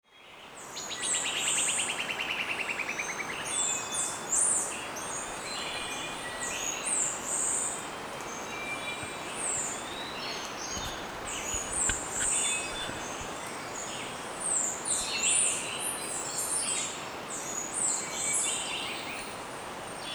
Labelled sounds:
Black-banded Woodcreeper (Dendrocolaptes picumnus)
- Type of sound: song
- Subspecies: puncticollis
- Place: Cusuco National Park, Honduras
- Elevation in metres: 1825
- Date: 2015-07-06 05:40
- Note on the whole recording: Calls at 0:01, 01:33 and 04:11. Chestnut-capped Brush-finch throughout (e.g.0:06), Slate-coloured Solitaire throughout (e.g. 0:29), Collared Trogon (briefly 0:38), Black-headed Nightingale-thrush throughout (e.g. 01:01), Flame-coloured Tanager (e.g. 0:46), Highland Guan (call 0:51 and display flight 01:03), Yellowish Flycatcher (e.g. 01:15), Spotted Woodcreeper (01:47, 03:36), Common Bush Tanager background throughout (e.g. 03:13)